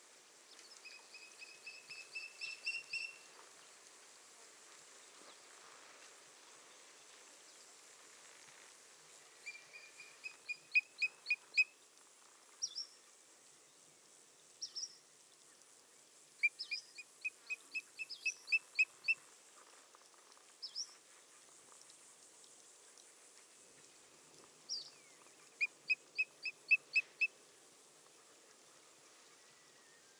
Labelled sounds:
Booted Eagle (Hieraaetus pennatus)
- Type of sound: flight call, song
- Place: Tsagaan Burgaasanii Hüryee, Zereg, Khovd, Mongolia
- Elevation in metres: 1100
- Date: 2022-09-02 17:30